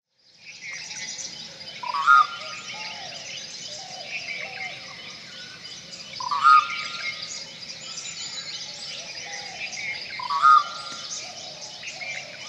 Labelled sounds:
Rufous Treepie (Dendrocitta vagabunda)
- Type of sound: song
- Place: Bardiya National Park, Bardiya, Lumbini Province, Nepal
- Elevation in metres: 170
- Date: 2023-02-26 07:00